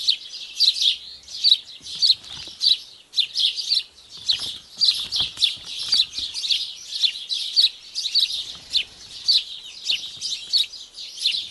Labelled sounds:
House Sparrow (Passer domesticus)